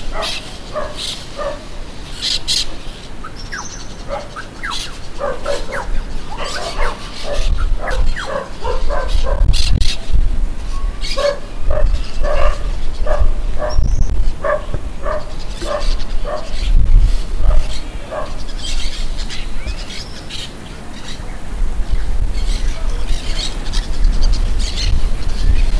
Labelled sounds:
Brown-throated Parakeet (Eupsittula pertinax)
- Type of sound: song